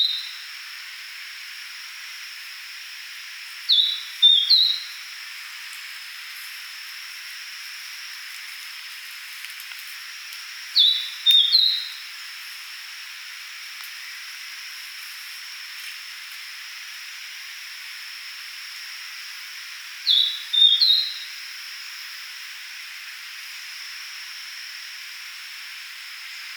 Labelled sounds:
Neumann's Warbler (Urosphena neumanni)
- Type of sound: call
- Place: Buhoma2, Bwindi Impenetrable Forest, Uganda
- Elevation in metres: 1500
- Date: 2018-08-08 09:30
- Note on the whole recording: Natural calls from single individual in dense undergrowth of primary forest, about 100 meters from main trail, 5 kms. from park entrance. Light high pass filter used at 2000 Hz to reduce loud sound of nearby waterfall, about 10 meters behind the Warbler